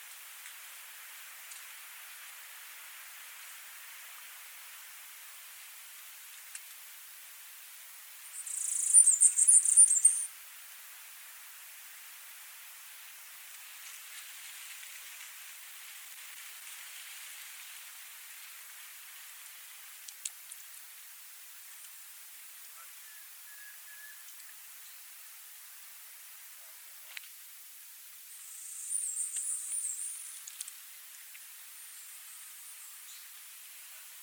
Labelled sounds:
Slaty Finch (Haplospiza rustica)
- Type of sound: song